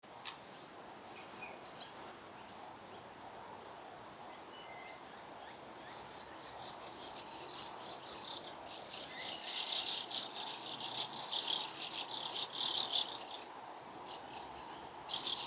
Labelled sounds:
Striated Thornbill (Acanthiza lineata)
- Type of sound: call, song
- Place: Buckland bushwalk, Springwood, New South Wales, Australia
- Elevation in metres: 340
- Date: 2023-11-17 18:46